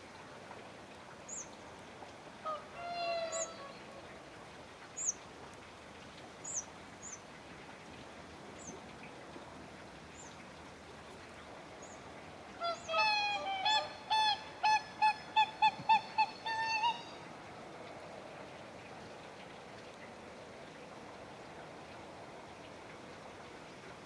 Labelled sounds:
Whooper Swan (Cygnus cygnus)
- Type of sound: call